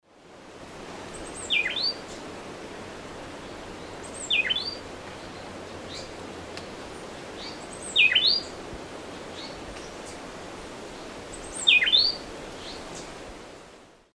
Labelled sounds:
Grey-breasted Wood Wren (Henicorhina leucophrys)
- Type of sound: song
- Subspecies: leucophrys
- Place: Napo: 'Cabañas San Isidro', 1-2 km SW Cosanga, Ecuador
- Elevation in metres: 2050